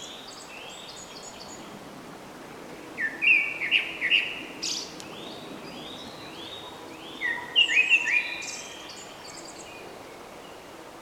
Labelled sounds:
Grey-backed Thrush (Turdus hortulorum)
- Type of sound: song